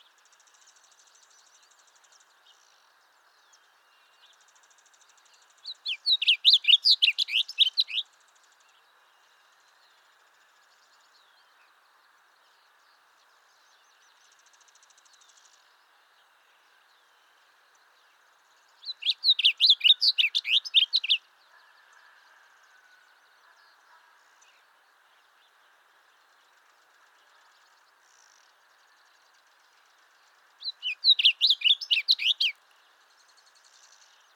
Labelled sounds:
Blue Grosbeak (Passerina caerulea)
- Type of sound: song